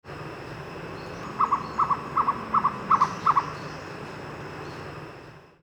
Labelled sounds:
Asian Barred Owlet (Glaucidium cuculoides)
- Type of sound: call
- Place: Angkora Wat, Siem Reap, Cambodia
- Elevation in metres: 40
- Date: 2012-12-23 17:16